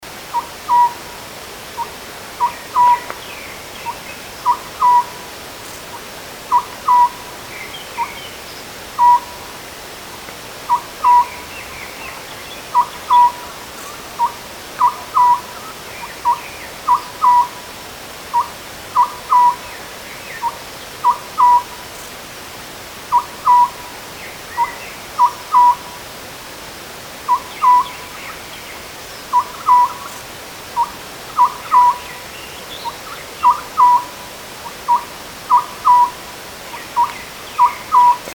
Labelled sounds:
Oriental Scops Owl (Otus sunia)
- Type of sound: song
- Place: Wolpyeong-dong area, West Daejeon, South Korea